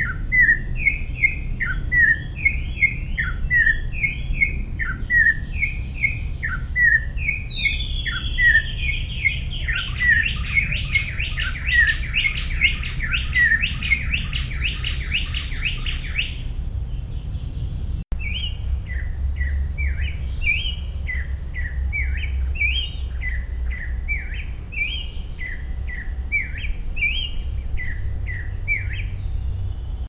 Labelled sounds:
Yellow-tailed Oriole (Icterus mesomelas)
- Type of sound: song